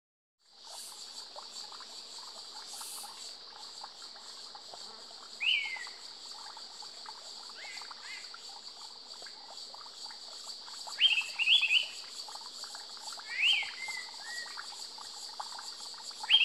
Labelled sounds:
Araripe Manakin (Antilophia bokermanni)
- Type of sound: call, song
- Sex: male
- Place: Parque Ecológico Riacho do Meio, Barbalha, Ceará, Brazil
- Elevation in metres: 750
- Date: 2018-11-14 15:30